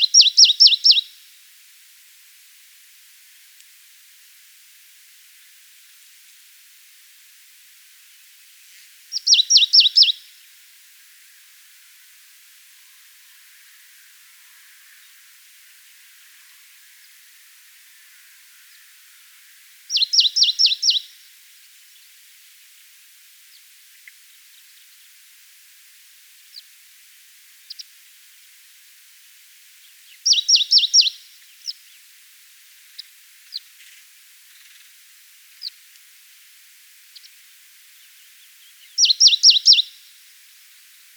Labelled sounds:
Dusky Warbler (Phylloscopus fuscatus)
- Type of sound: song